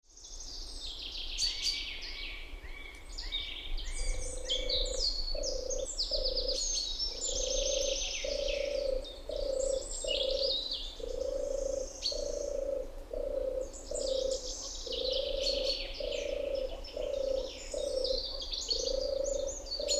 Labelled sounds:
European Turtle Dove (Streptopelia turtur)
- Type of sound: song
- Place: Gmina Dzierzgowo (near Szumsk), mławski, mazowieckie, Poland
- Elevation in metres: 170
- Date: 2018-04-28 08:00